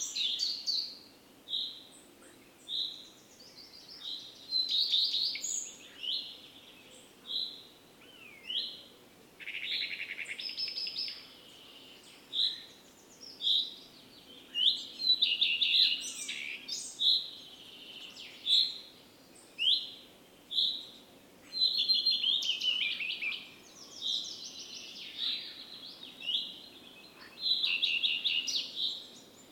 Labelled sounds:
Common Redstart (Phoenicurus phoenicurus)
- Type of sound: song